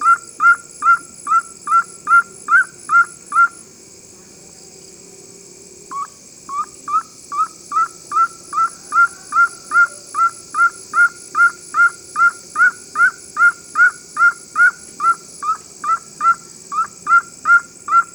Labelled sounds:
Pale-vented Bush-hen (Amaurornis moluccana)
- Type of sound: call